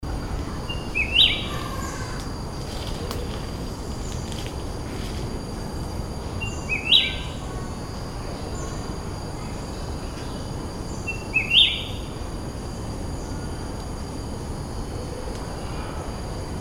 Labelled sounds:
Black-crested Bulbul (Rubigula flaviventris)
- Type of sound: call
- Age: adult
- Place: Summit of Bukit Timah Nature Reserve (BTNR), Singapore
- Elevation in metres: 170
- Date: 2019-10-27 10:00